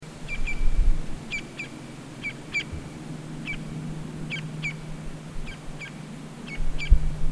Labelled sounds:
Campo Flicker (Colaptes campestris)
- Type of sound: flight call
- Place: Araraquara, São Paulo, Brazil
- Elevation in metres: 600
- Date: 2012-06-17 07:00
- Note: FNJV 29533 - Casa da Floresta